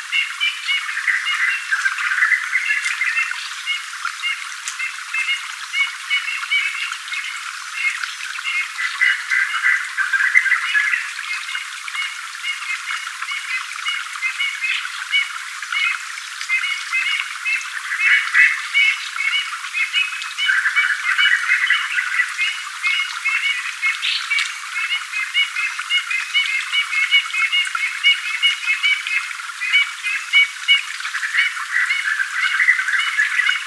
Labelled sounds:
Tanzanian Illadopsis (Illadopsis distans)
- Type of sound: call